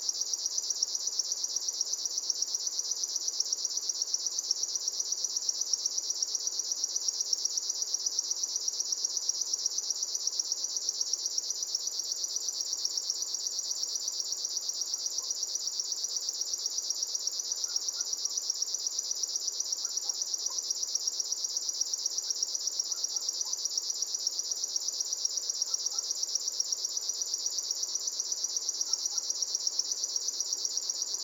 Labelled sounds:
River Warbler (Locustella fluviatilis)
- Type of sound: song